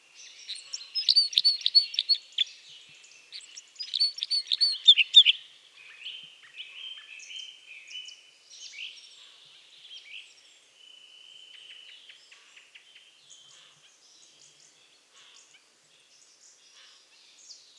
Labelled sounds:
Red Crossbill (Loxia curvirostra)
- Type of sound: call, song
- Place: Grande-Rivière Château, Jura, Bourgogne-Franche-Comté, France
- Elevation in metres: 1100
- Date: 2021-03-31 07:30